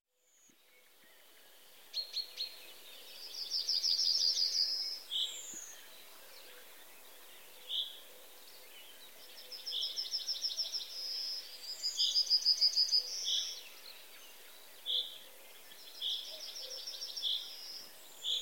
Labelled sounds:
Yellowhammer (Emberiza citrinella)
- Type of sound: song
- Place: Höbringi / Höbring, Noarootsi Parish, Lääne maakond, Estonia
- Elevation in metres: 30
- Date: 2017-05-11 06:30